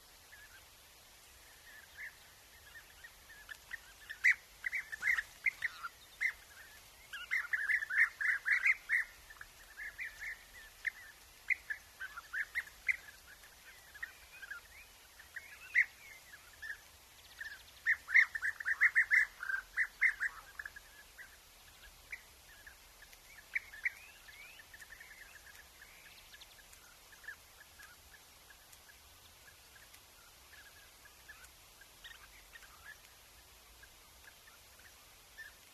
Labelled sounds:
European Bee-eater (Merops apiaster)